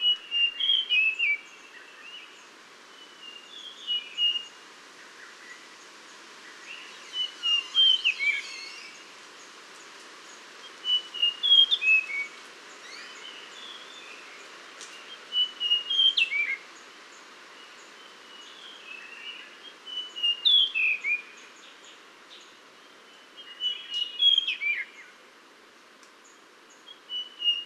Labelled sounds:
Olive-flanked Ground Robin (Cossypha anomala)
- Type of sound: song